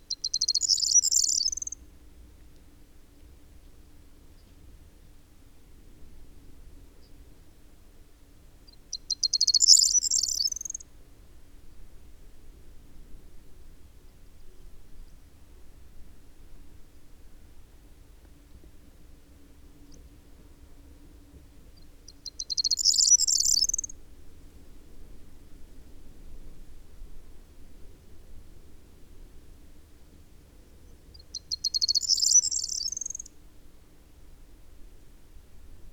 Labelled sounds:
Corn Bunting (Emberiza calandra)